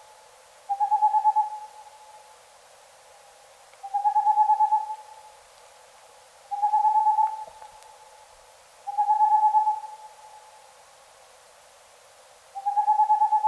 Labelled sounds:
Boreal Owl (Aegolius funereus)
- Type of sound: song